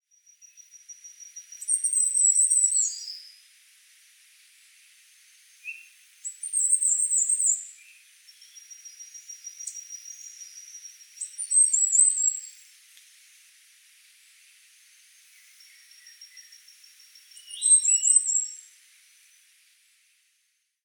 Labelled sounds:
Chestnut-crowned Warbler (Phylloscopus castaniceps)
- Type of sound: song
- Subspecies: butleri
- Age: adult
- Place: Gohtong Jaya, Pahang, Malaysia
- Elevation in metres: 950
- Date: 2024-01-25 10:30